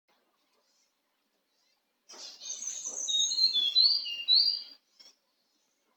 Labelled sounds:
Huet's Fulvetta (Alcippe hueti)
- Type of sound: song
- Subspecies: rufescentior
- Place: Hainan, China
- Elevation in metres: 950
- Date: 2021-03-14 10:24